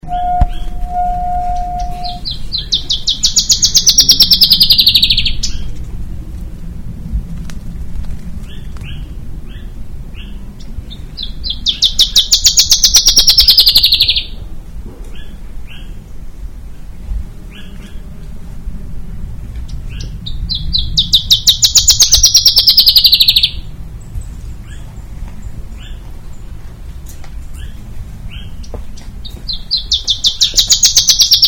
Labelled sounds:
Black-crested Warbler (Myiothlypis nigrocristata)
- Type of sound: song
- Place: Parque Natural Chicaque, Colombia
- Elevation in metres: 2200
- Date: 2009-08-08 10:00